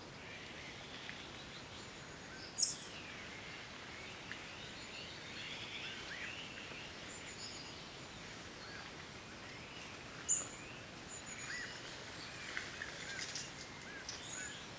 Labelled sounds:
Iberian Magpie (Cyanopica cooki)